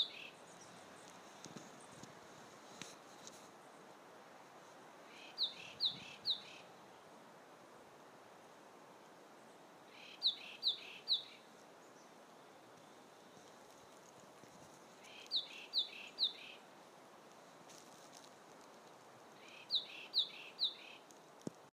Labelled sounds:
Olive Warbler (Peucedramus taeniatus)
- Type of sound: call